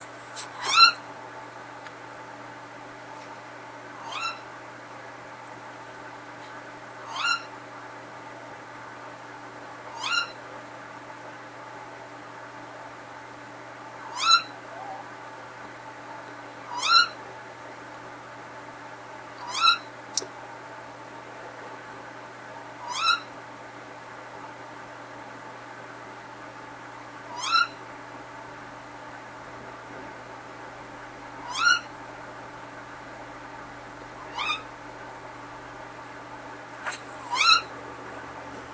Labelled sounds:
Tawny Owl (Strix aluco)
- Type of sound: song
- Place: Corenc, France
- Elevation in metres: 750
- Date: 2011-04-09 21:40